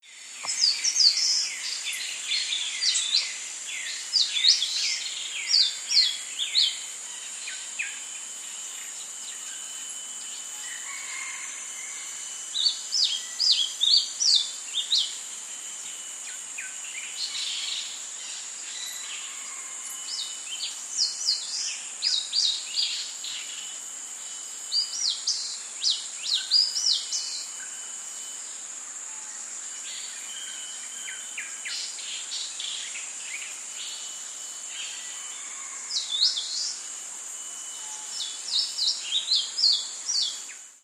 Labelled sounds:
Eastern Crowned Warbler (Phylloscopus coronatus)
- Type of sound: subsong
- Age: adult
- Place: Central Catchment Nature Reserve, Singapore
- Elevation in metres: 60
- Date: 2020-02-26 09:00